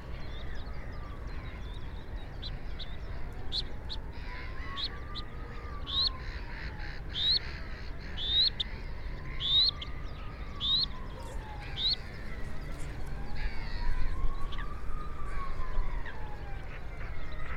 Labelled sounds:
Black-necked Grebe (Podiceps nigricollis)
- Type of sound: song